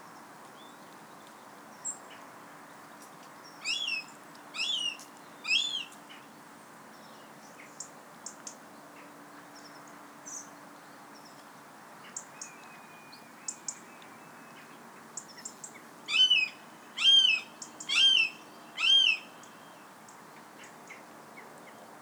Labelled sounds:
Common Buzzard (Buteo buteo)
- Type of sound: call